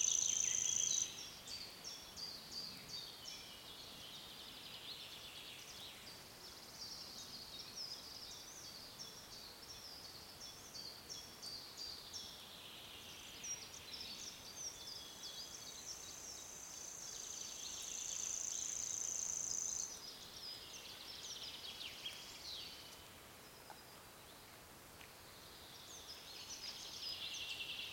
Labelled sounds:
Common Grasshopper Warbler (Locustella naevia)
- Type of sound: song